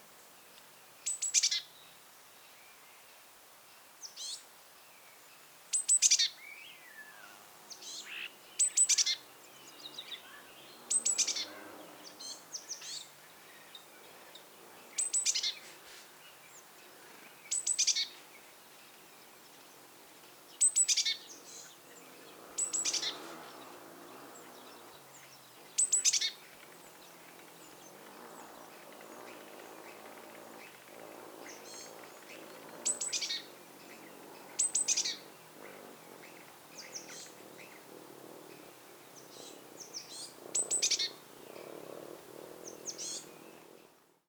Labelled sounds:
Great Tit (Parus major)
- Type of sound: alarm call